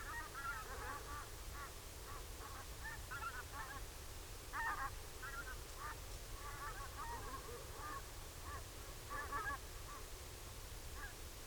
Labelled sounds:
Pink-footed Goose (Anser brachyrhynchus)
- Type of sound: nocturnal flight call